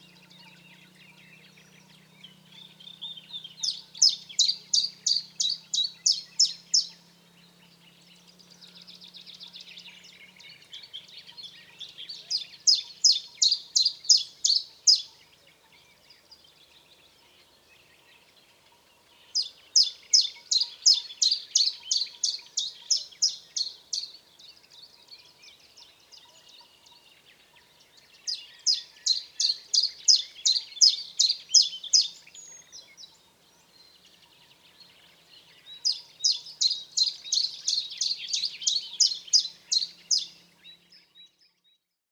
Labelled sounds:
Common Chiffchaff (Phylloscopus collybita)
- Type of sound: song